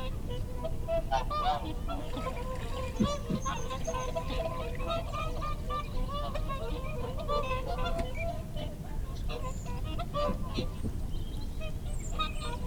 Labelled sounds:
Whooper Swan (Cygnus cygnus)